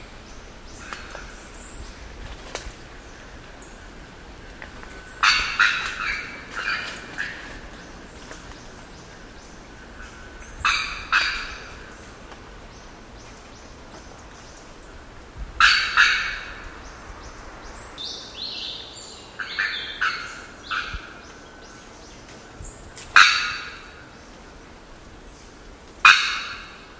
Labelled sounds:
Bearded Bellbird (Procnias averano)
- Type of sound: song